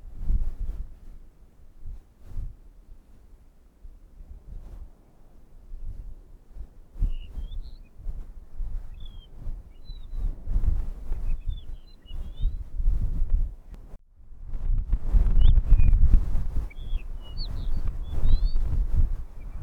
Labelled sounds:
Dupont's Lark (Chersophilus duponti)
- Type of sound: song